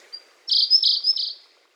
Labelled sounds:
Siberian Blue Robin (Larvivora cyane)
- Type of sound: song
- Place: Irkutsky District, Irkutskaya oblast, Russian Federation
- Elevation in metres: 550
- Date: 2019-06-17 21:00